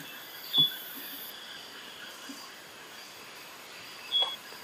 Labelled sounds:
Fiery-capped Manakin (Machaeropterus pyrocephalus)
- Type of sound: song
- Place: Sinop, Cascalheiras - Mato Grosso, Brazil
- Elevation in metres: 340
- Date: 2022-09-18 17:19